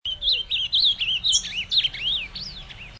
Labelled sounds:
Ultramarine Grosbeak (Cyanoloxia brissonii)
- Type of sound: song
- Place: Taquaril - Petrópolis - RJ, Brazil
- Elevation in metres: 1000
- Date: 2006-09-26 08:15